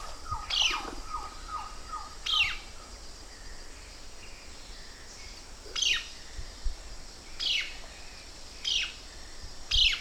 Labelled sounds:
Black-capped Foliage-gleaner (Philydor atricapillus)
- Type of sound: call
- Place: Paraty, Rio de Janeiro, Brazil
- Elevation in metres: 110
- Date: 2016-12-21 07:00